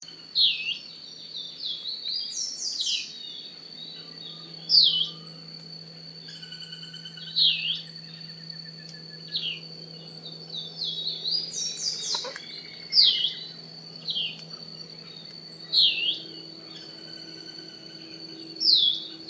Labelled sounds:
Greenish Elaenia (Myiopagis viridicata)
- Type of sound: call
- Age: adult
- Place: Reserva do Setor Sítio de Recreio Caraíbas-Goiânia, Goiás, Brazil
- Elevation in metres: 750
- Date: 2022-11-12 5:34
- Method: in the hand